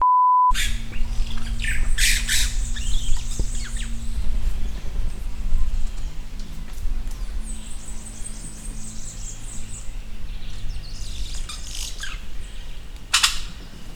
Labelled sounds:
Giant Cowbird (Molothrus oryzivorus)
- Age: adult
- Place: Botanical Garden UFJF (near Juiz de Fora), Juiz de Fora, Minas Gerais, Brazil
- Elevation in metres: 700
- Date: 2019-10-12 10:00